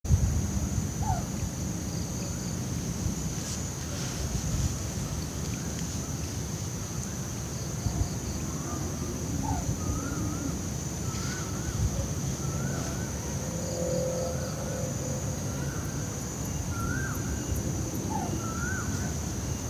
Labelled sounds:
Collared Scops Owl (Otus lettia)
- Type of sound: call
- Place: Tambon Sai Ma, Amphoe Mueang Nonthaburi, Chang Wat Nonthaburi, Thailand
- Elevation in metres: 10
- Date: 2018-01-01 19:30
- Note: Calling from understory